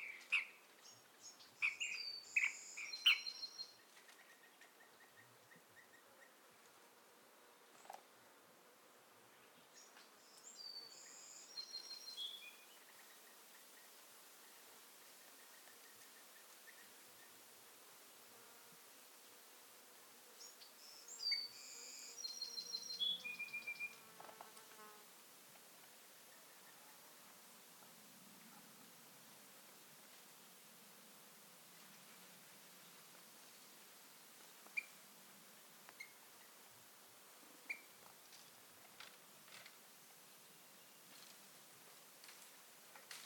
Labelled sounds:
Ash-throated Flycatcher (Myiarchus cinerascens)
- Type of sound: call